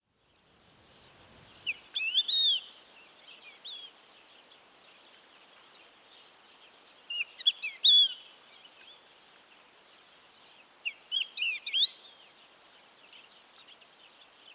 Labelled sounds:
Thekla's Lark (Galerida theklae)
- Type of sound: call
- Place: Bou Omrane, El Guetar, Gafsa, Tunisia
- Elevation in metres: 500
- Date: 2015-05-16 15:00